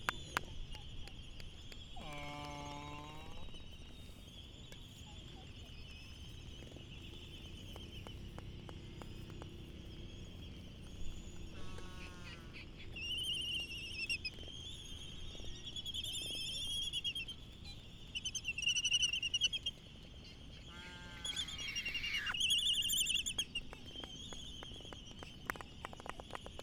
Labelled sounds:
Laysan Albatross (Phoebastria immutabilis)
- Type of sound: call